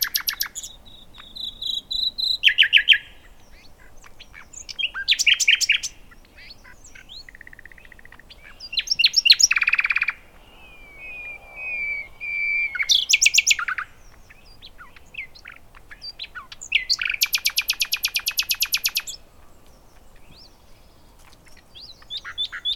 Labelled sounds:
Common Nightingale (Luscinia megarhynchos)
- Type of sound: song